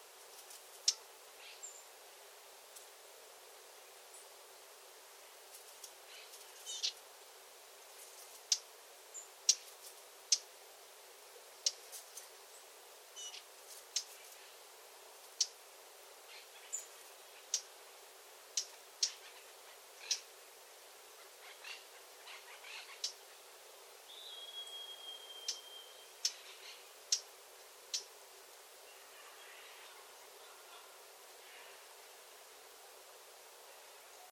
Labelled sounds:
Eurasian Blackcap (Sylvia atricapilla)
- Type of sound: call